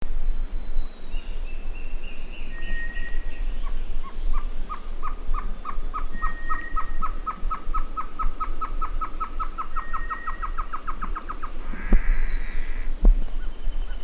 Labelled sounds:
Great Antshrike (Taraba major)
- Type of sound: call
- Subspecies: melanurus
- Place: Ramal Seringal Cachoeira, Xapuri, Acre, Brazil
- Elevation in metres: 260
- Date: 2013-06-22 07:00